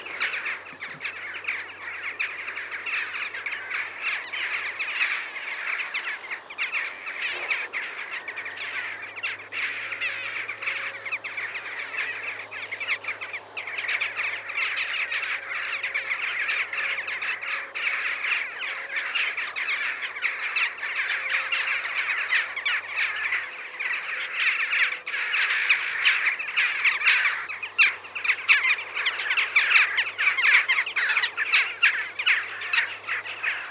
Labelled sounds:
Western Jackdaw (Coloeus monedula)
- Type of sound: big flock, flight call
- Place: Héliport CROSS Gris Nez (near Audinghen), Pas-de-Calais, Hauts-de-France, France
- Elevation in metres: 50
- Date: 2021-10-16 08:00